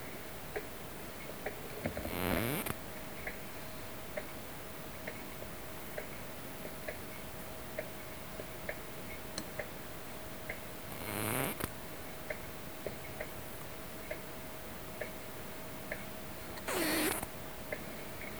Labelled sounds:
Poecilimon lodosi
- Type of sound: calling song
- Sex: male
- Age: adult
- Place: Manisa, Sipil Dagh Milli Parki (ca. 3 km südl. Manisa) (27° 26' E, 38° 34' N), elev. 600 m, coll. K.-.G. Heller, location: loc_HEL00004, Turkey
- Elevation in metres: 600
- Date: 2000-06-17
- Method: studio recording
- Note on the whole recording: original filename: POLO0008.wav, mit Kommentar